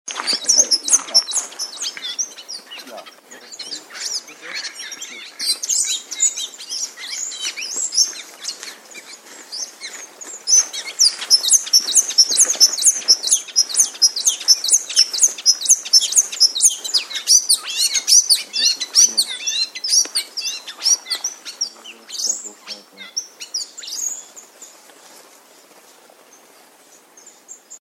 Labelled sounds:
Black-chested Mountain Tanager (Cnemathraupis eximia)
- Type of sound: song
- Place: Distrito Metropolitano de Quito, Pichincha, Ecuador
- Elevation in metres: 3600
- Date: 2012-12-30 07:30